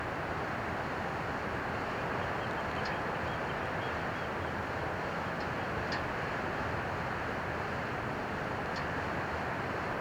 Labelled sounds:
Eurasian Oystercatcher (Haematopus ostralegus)
- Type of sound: nocturnal flight call
- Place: Cost ar Reun, Ouessant, Finistère, Bretagne, France
- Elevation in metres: 20
- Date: 2019-09-22 02:00